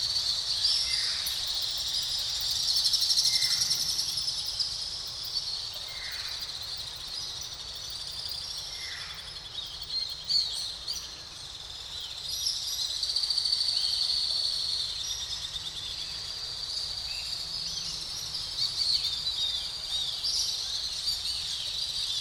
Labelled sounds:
Alpine Swift (Tachymarptis melba)